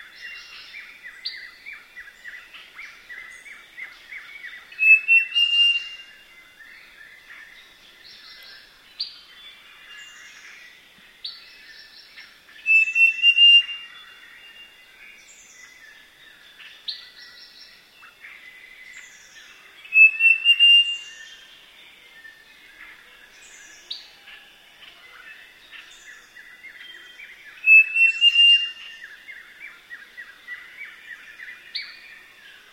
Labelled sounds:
Scaly-breasted Illadopsis (Illadopsis albipectus)
- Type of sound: song